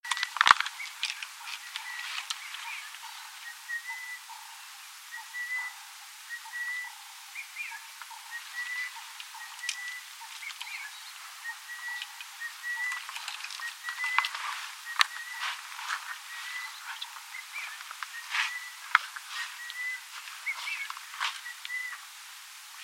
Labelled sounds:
Angolan Cave Chat (Cossypha ansorgei)
- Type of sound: song
- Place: Kunene River lodge, Namibia
- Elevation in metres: 900
- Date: 2015-01-04 07:00